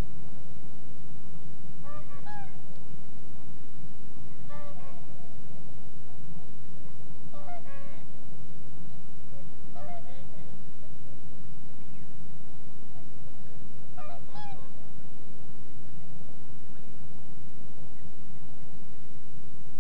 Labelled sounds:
Whooper Swan (Cygnus cygnus)
- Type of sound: nocturnal flight call